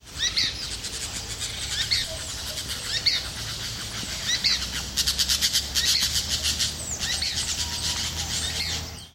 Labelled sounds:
Orange-chinned Parakeet (Brotogeris jugularis)
- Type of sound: flight call
- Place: Azulita area Merida, Venezuela
- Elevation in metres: 2500
- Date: 2008-03-12 00:00